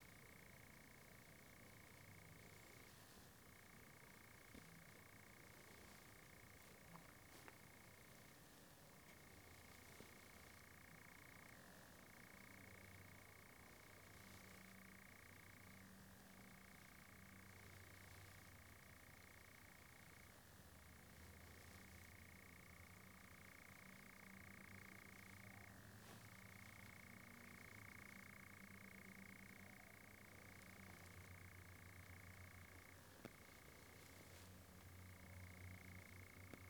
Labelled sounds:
European Nightjar (Caprimulgus europaeus)
- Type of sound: song
- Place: Alstern, Ulvsby, Sweden
- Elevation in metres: 70
- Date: 2021-05-31 00:30